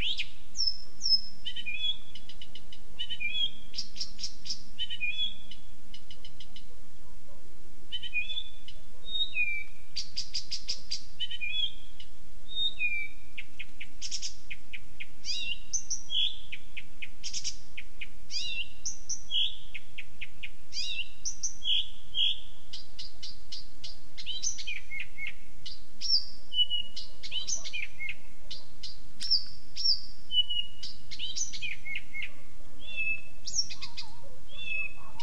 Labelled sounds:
Blyth's Reed Warbler (Acrocephalus dumetorum)
- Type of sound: song